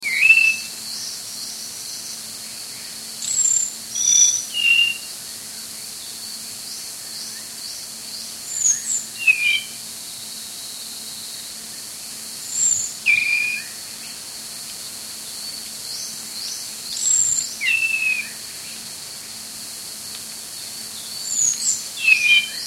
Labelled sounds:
Blue-breasted Blue Flycatcher (Cyornis herioti)
- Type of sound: song
- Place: Hamut Camp #2, Baliuag, Sierra Madre Mountains, Luzon, Philippines
- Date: 2009-05-13 07:00
- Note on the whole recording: male seen, song